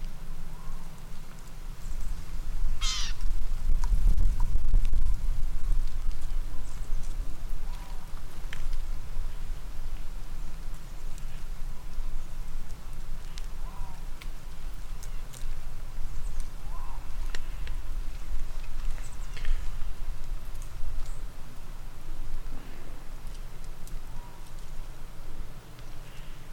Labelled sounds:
House Wren (Troglodytes aedon)